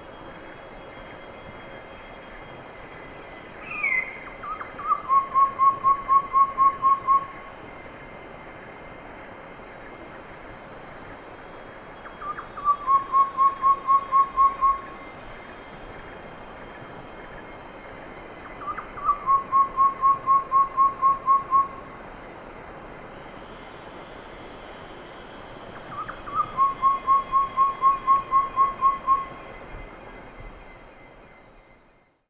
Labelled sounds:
Black-throated Babbler (Stachyris nigricollis)
- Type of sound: song